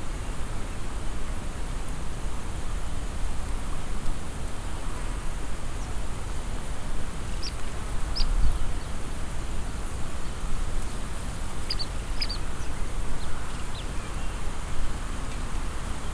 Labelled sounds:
Little Bee-eater (Merops pusillus)
- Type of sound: call